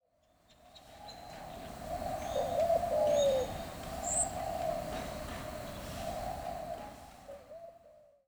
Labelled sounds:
Japanese Thrush (Turdus cardis)
- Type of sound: call
- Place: Tianlin Community, Shanghai, China
- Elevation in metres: 10
- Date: 2022-10-26 08:46